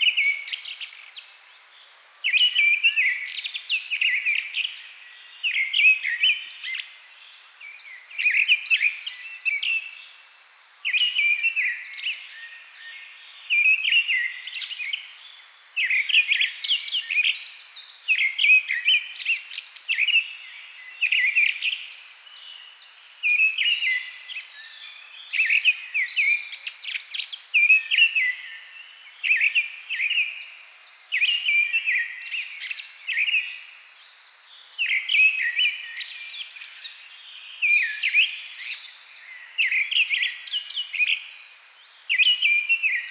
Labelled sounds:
Mistle Thrush (Turdus viscivorus)
- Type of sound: song